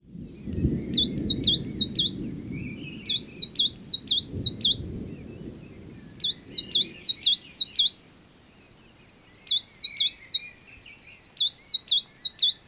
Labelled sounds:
Coal Tit (Periparus ater)
- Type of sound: song
- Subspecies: ater
- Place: Arzenc-d'Apcher, Lozère, Languedoc-Roussillon Midi-Pyrénées, France
- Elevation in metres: 1100
- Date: 2016-06-04 20:35
- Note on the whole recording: Same bird as XC328911